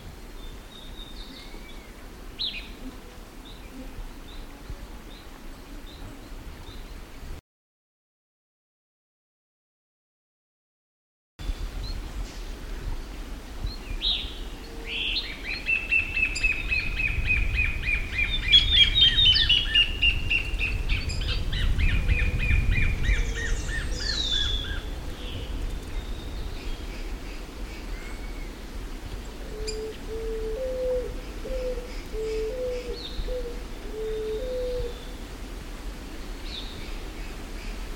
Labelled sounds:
Pacific Elaenia (Myiopagis subplacens)
- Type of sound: call